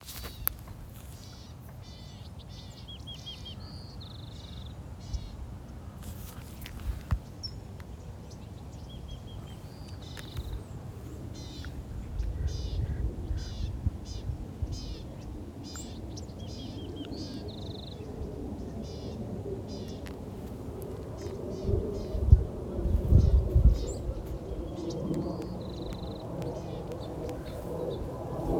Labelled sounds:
House Wren (Troglodytes aedon)
- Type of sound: call
- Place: Glendale, Los Angeles County, California, United States
- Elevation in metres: 260
- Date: 2024-02-21 11:00